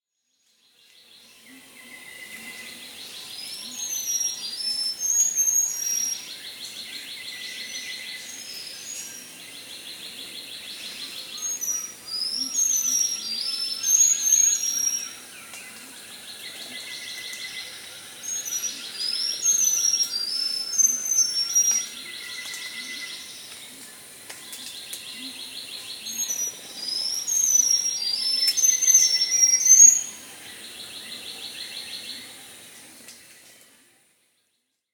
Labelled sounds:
Rufous-browed Flycatcher (Anthipes solitaris)
- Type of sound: song
- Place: Fraser's Hill, Pahang, Malaysia
- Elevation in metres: 1200
- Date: 2014-03-08 09:00